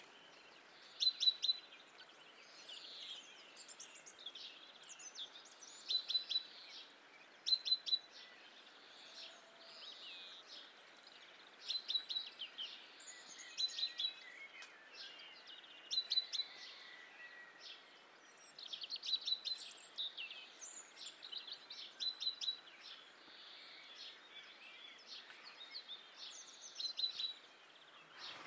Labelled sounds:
Great Tit (Parus major)
- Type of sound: call
- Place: Théville, Manche, Normandie, France
- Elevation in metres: 70
- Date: 2020-03-30 19:00